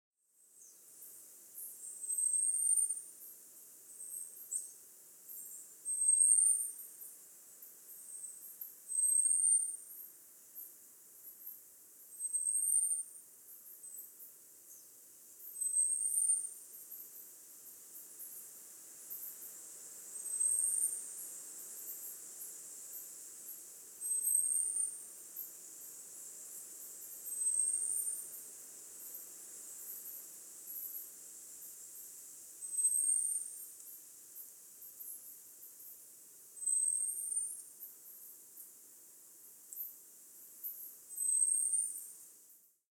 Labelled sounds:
Ryukyu Robin (Larvivora komadori)
- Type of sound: call
- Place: Amami National forest, north part of Amami, Japan
- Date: 2015-05-30 13:00
- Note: high-pitched call